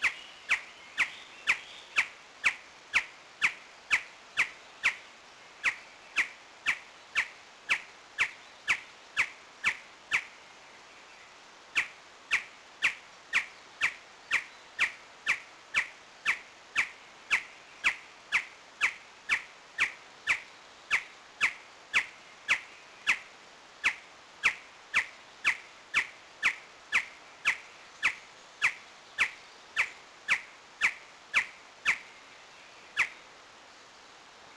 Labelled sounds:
Rufous-vented Tapaculo (Scytalopus femoralis)
- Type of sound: song